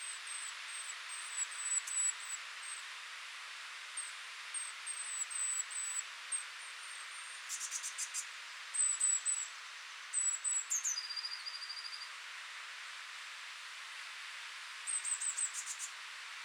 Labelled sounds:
Eurasian Blue Tit (Cyanistes caeruleus)